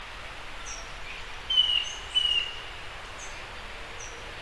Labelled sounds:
Yellow-browed Woodpecker (Piculus aurulentus)